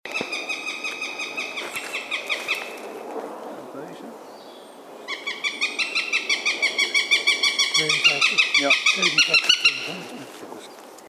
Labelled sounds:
Northern Goshawk (Accipiter gentilis)
- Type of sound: alarm call
- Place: Castricum, Castricum, Noord-Holland, Netherlands
- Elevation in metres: 10
- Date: 2019-06-12 20:16
- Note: Male belonging to nest of which the chicks are being ringed (recording xc483424)